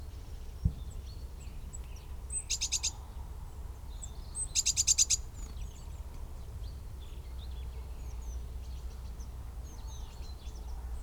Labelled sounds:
Great Tit (Parus major)
- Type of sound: call
- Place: Ryedale District (near West Lutton), North Yorkshire, England, United Kingdom
- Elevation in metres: 100
- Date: 2017-02-15 07:31